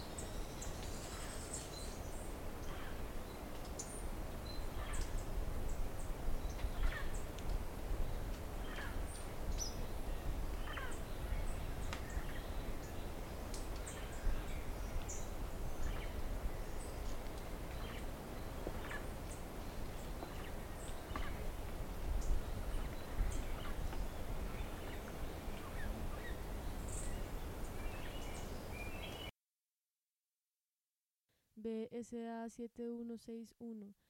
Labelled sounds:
Dusky-headed Brushfinch (Atlapetes fuscoolivaceus)